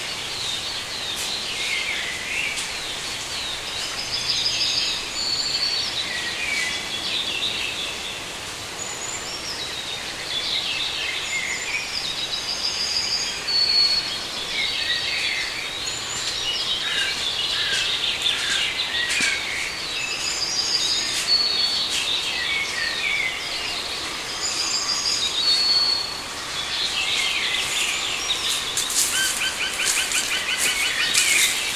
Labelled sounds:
Black Woodpecker (Dryocopus martius)
- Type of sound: song